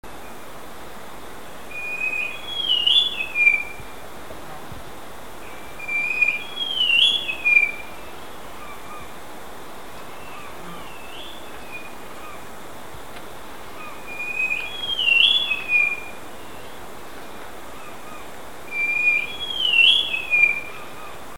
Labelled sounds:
Foothill Schiffornis (Schiffornis aenea)
- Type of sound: song
- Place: Cascada, Cord. Vaquero, San Martin, Peru
- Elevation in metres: 1200
- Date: 2005-07-30